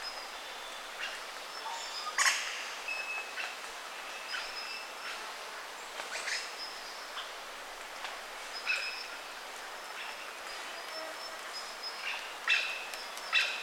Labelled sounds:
Pale-billed Woodpecker (Campephilus guatemalensis)
- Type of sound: call